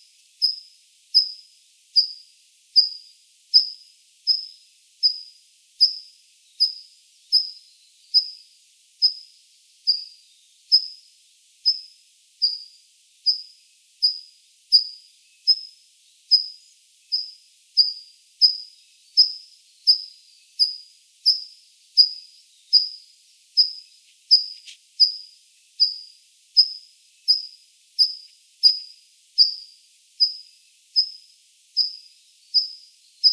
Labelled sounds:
Tree Pipit (Anthus trivialis)
- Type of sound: alarm call